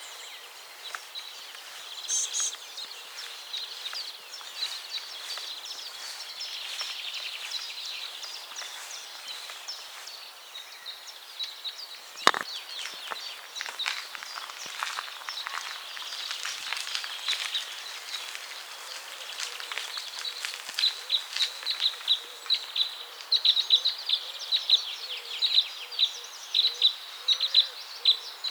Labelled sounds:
Red Crossbill (Loxia curvirostra)
- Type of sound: call